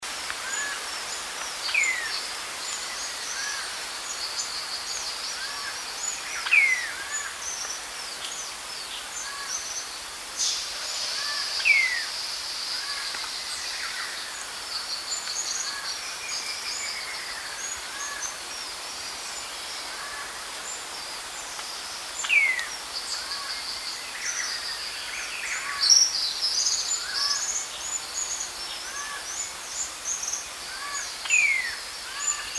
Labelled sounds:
Large Elaenia (Elaenia spectabilis)
- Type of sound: call
- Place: Serra de Baturite, Ceara, Brazil
- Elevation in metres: 550
- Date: 1998-03-17 07:53